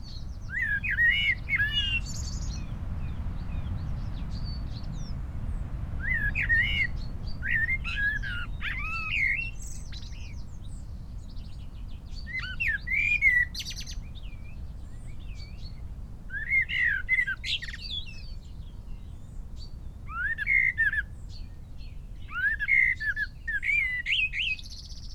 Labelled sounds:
Common Blackbird (Turdus merula)
- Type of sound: song